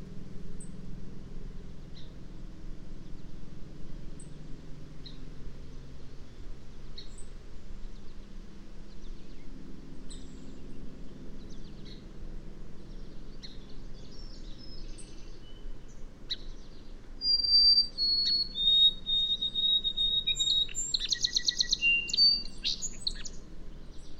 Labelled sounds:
White-throated Sparrow (Zonotrichia albicollis)
- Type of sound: song